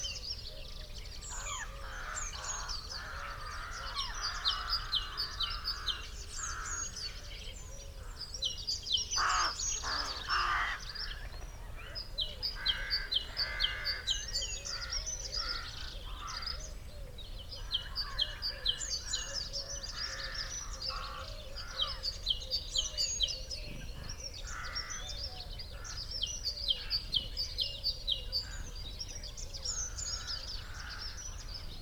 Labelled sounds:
Rook (Corvus frugilegus)
- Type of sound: call, flight call
- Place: Ryedale District (near Helperthorpe), North Yorkshire, England, United Kingdom
- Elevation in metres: 80
- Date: 2019-02-10 07:33